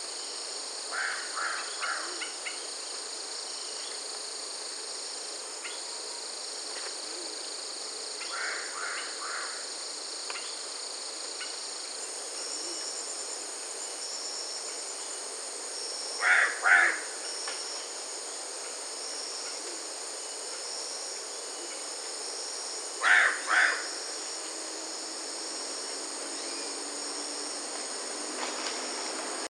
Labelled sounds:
Small Crow (Corvus samarensis)
- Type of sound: call